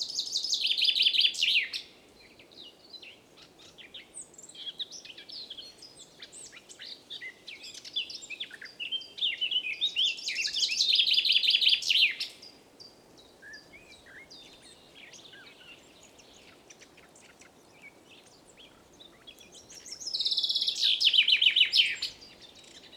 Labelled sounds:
Common Chaffinch (Fringilla coelebs)
- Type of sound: song